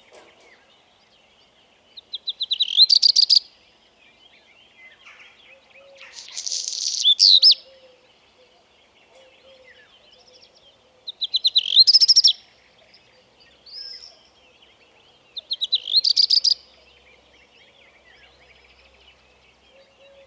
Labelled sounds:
Black Redstart (Phoenicurus ochruros)
- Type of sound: song